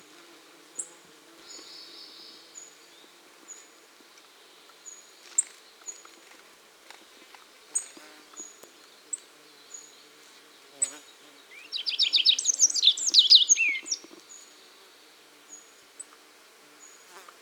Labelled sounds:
Yellow-browed Bunting (Emberiza chrysophrys)
- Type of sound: flight call
- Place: Road to Teplie Ozera, Irkutsk Oblast, Russian Federation
- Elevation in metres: 480
- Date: 2019-06-21 05:00